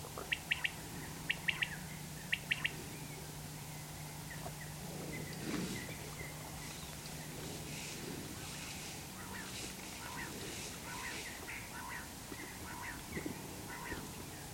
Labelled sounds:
Common Quail (Coturnix coturnix)
- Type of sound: song